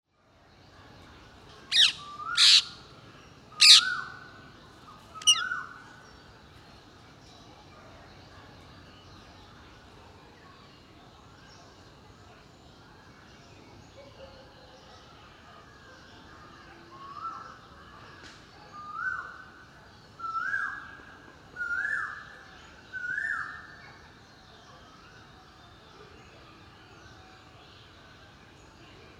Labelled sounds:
Rose-ringed Parakeet (Psittacula krameri)